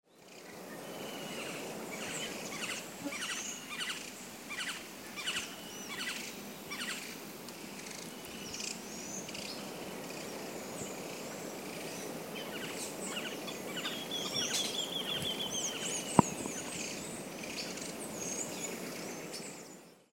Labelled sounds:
Yellow-tufted Woodpecker (Melanerpes cruentatus)
- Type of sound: song
- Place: ACM Riberas del Zamora, Limón Indanza, Morona Santiago, Ecuador
- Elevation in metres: 650
- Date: 2014-01-21 10:30